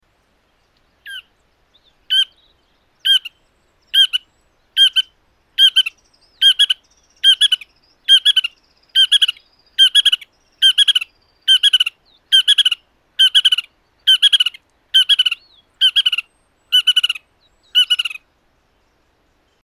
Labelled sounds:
Tschudi's Tapaculo (Scytalopus acutirostris)
- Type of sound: song
- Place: Puente Carrizales area, Satipo Road, Junin, Peru
- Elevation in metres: 3300
- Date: 2011-10-01 07:00
- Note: natural vocalization; song from a male bird